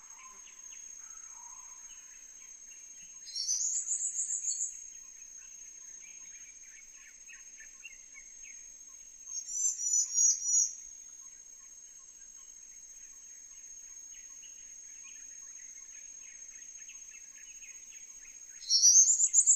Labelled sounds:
Yellow-eyed Black Flycatcher (Melaenornis ardesiacus)
- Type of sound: call